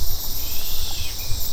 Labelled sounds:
Woodford's Rail (Hypotaenidia woodfordi)
- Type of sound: call
- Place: Haodaikirio Homestay, Letei, Kwaimela - Radefasu, Malaita Province, Solomon Islands
- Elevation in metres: 380
- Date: 2023-08-04 11:30
- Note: Malaitan taxon